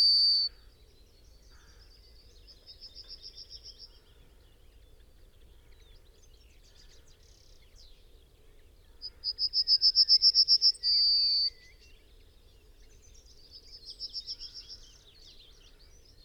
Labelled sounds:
Yellowhammer (Emberiza citrinella)
- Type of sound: song